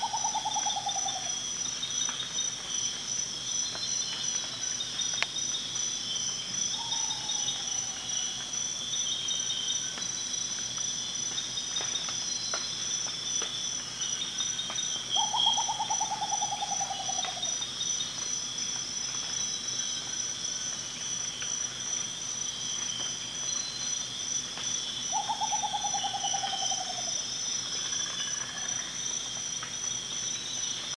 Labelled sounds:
Rufous Potoo (Nyctibius bracteatus)